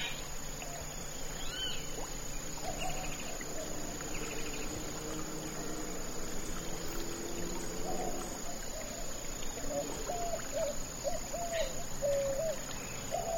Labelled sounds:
White-winged Dove (Zenaida asiatica)